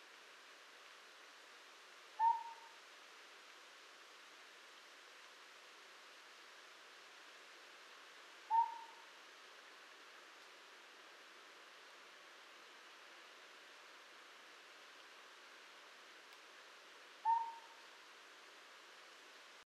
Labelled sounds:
Blue-throated Motmot (Aspatha gularis)
- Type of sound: call